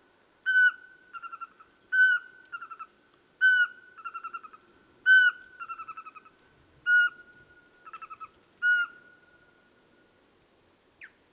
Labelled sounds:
Eurasian Pygmy Owl (Glaucidium passerinum)